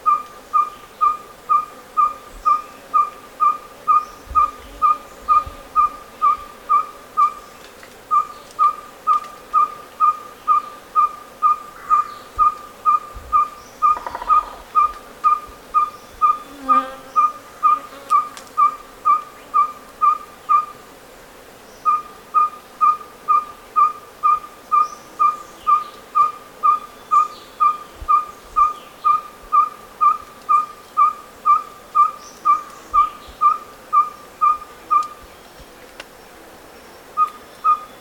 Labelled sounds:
Ferruginous Pygmy Owl (Glaucidium brasilianum)
- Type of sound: song